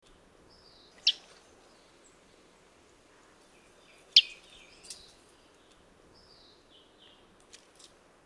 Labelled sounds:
Bahama Yellowthroat (Geothlypis rostrata)
- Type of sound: call
- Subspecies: exigua
- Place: Queen's Highway, North Andros, Bahamas
- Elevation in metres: 10
- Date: 2016-05-21 16:00
- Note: two calls from a male bird moving at mid-height in dense growth in tall pine forest, in response to playback